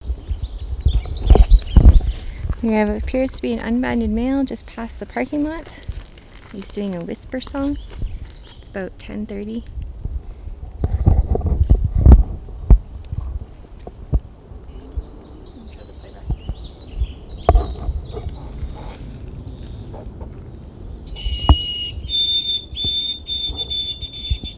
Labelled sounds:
White-throated Sparrow (Zonotrichia albicollis)
- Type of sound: song
- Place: Prince George, Canada
- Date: 2016-05-16 10:30